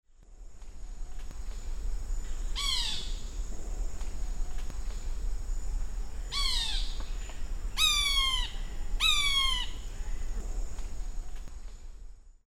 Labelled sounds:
Rufous-winged Woodpecker (Piculus simplex)
- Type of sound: call
- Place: Osa Biodiversity Center, Piro, Osa, Costa Rica
- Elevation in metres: 30
- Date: 2010-04-19 07:36
- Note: Adult approaching nest and old nestling calling in cavity